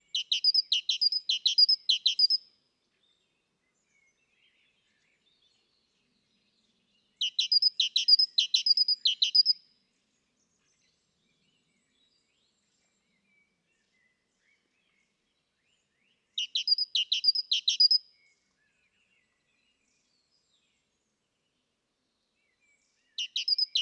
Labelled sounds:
Great Tit (Parus major)
- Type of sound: song
- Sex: male
- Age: adult
- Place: Burgohondo - el Tiemblo - Cebreros (Valle del Alberche y Tierra de Pinares) (near La Rinconada), Ávila, Castilla y León, Spain
- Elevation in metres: 750
- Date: 2022-03-09 18:30
- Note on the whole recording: Bird perched on a Populus alba